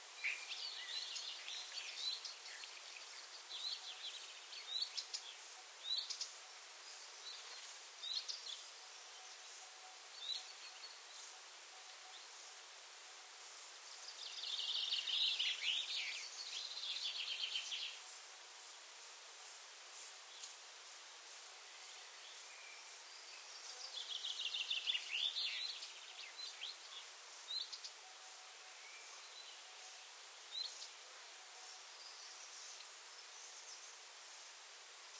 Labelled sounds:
Common Redstart (Phoenicurus phoenicurus)